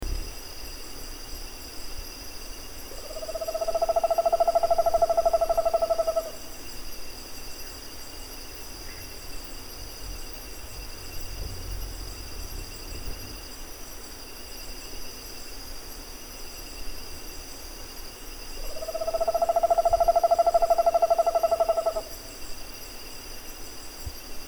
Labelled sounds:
Long-tufted Screech Owl (Megascops sanctaecatarinae)
- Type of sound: song
- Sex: female
- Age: adult
- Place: Forestal Belga (Cruce Caballero), San Pedro, Misiones, Argentina
- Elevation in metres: 420
- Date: 2019-10-17 21:30
- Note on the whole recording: Territorio 02. Aves Argentinas/AOP (Informe Aves Forestal Belga: especie 09). BLL532-26. Arroyo Persiguero -26°32'57,16"S 53°46'35,62"W-: a 5 km del Campamento Yacutoro-Arroyo Toro. Agradecimiento a Germán Pugnali y Laura Dodyk quienes hallaran el territorio el 16 de octubre, pasando su coordenada